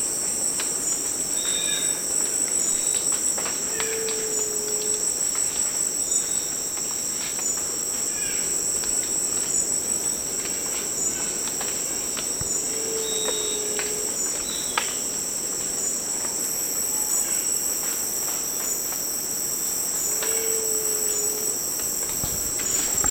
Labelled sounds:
Grey-chested Dove (Leptotila cassinii)
- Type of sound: song